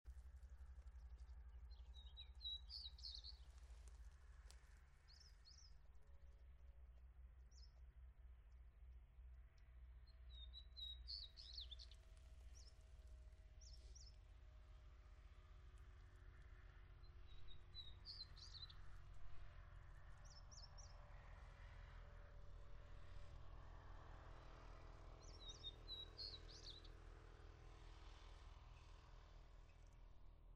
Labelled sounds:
White-bellied Redstart (Luscinia phaenicuroides)
- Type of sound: song
- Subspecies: ichangensis
- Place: Ganggongling Pass, Jiuzhaigou-Songpan highway, Sichuan, China
- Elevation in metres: 3600
- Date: 2016-05-25 07:30
- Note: First-year male, same bird as in XC324150